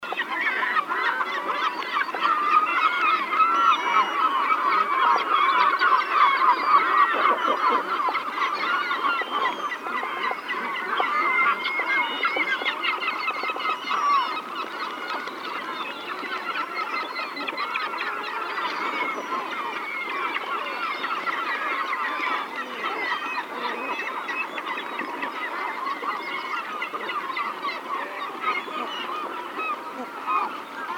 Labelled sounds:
Vega Gull (Larus vegae)
- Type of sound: call
- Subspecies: mongolicus
- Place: Boon Tsagaan Lake, Baatsagaan, Bayankhongor, Mongolia
- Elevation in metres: 1300
- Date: 2019-05-31 05:52
- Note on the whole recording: [large colony at this location]